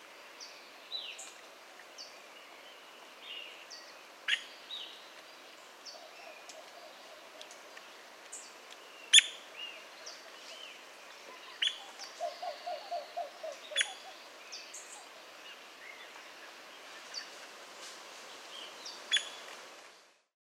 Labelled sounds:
Striped Woodpecker (Veniliornis lignarius)
- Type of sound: call